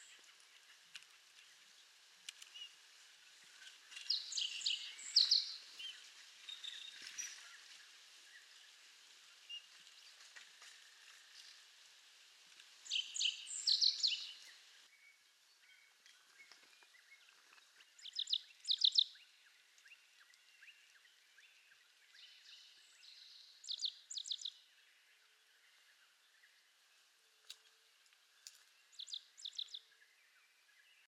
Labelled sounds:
Rusty Sparrow (Aimophila rufescens)
- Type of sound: song